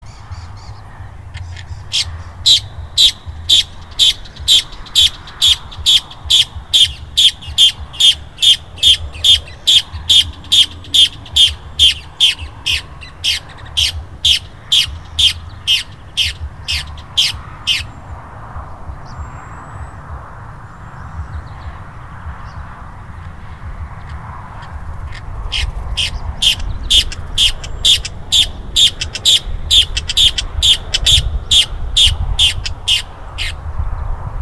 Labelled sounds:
Caatinga Cacholote (Pseudoseisura cristata)
- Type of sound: song
- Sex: female, male
- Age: adult
- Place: Mossoró, Rio Grande do Norte, Brazil
- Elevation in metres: 30
- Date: 2015-04-03 09:02